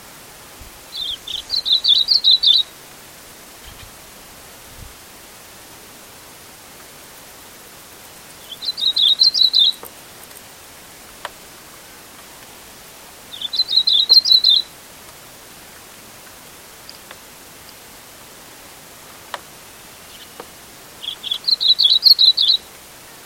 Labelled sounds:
Yellow-bellied Eremomela (Eremomela icteropygialis)
- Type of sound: call